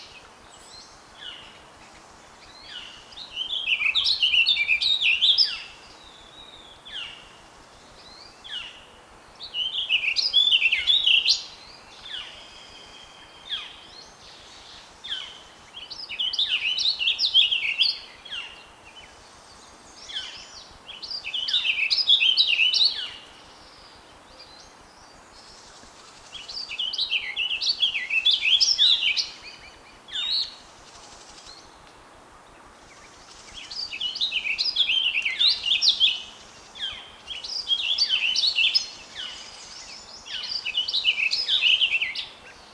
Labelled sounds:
Warbling Vireo (Vireo gilvus)
- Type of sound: song